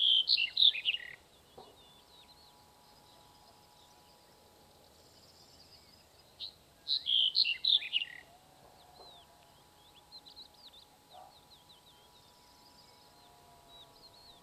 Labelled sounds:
Black-headed Bunting (Emberiza melanocephala)
- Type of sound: song